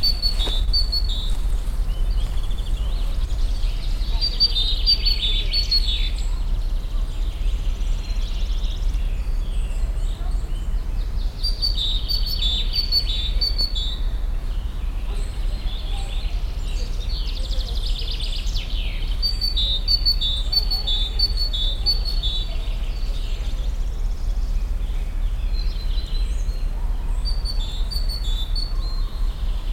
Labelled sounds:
Great Tit (Parus major)
- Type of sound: song